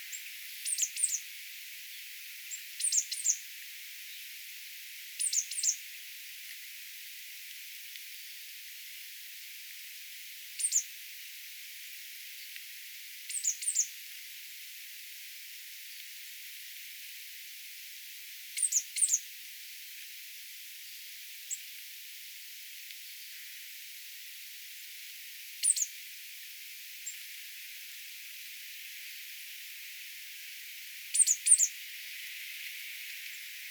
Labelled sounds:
Eurasian Blue Tit (Cyanistes caeruleus)
- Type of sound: call